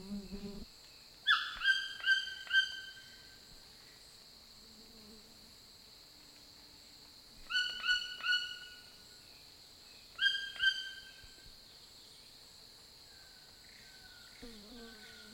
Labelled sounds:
White-throated Toucan (Ramphastos tucanus)